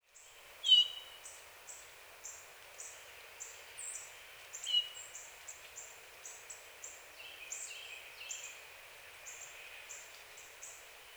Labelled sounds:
Hermit Thrush (Catharus guttatus)
- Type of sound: flight call
- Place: Lower Moreland (near Bryn Athyn), Montgomery County, Pennsylvania, United States
- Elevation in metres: 60
- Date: 2023-12-21 07:00